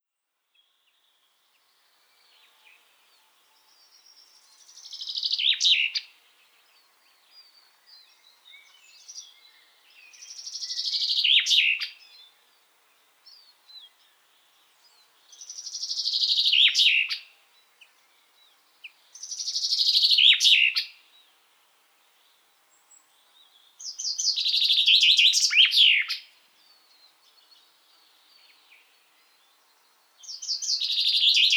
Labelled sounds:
Common Chaffinch (Fringilla coelebs)
- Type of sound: song
- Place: Suureranna küla (near Suureranna), Hiiumaa vald, Hiiu maakond, Estonia
- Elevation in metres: 10
- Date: 2021-05-13 16:30